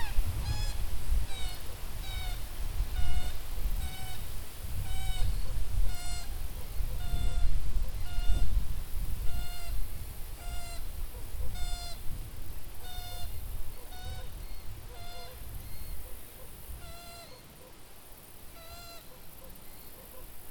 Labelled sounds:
Common Gallinule (Gallinula galeata)